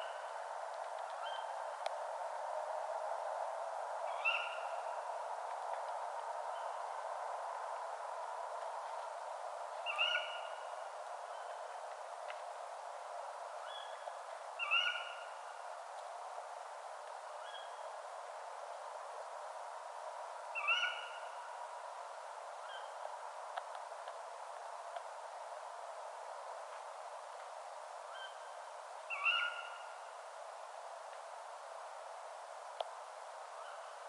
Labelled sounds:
Tawny Owl (Strix aluco)
- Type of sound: call